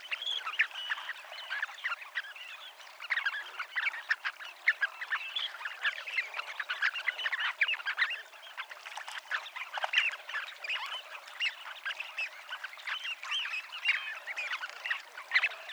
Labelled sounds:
Dunlin (Calidris alpina)
- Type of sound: call